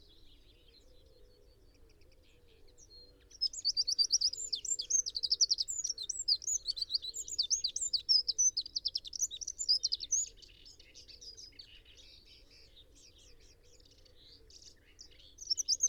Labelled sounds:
Eurasian Wren (Troglodytes troglodytes)
- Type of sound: song